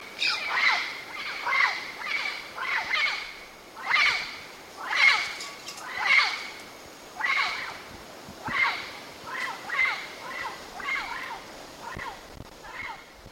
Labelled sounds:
Yellow-naped Amazon (Amazona auropalliata)
- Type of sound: song
- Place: Brito, Rivas, Nicaragua
- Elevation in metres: 10
- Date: 2014-11-27 09:00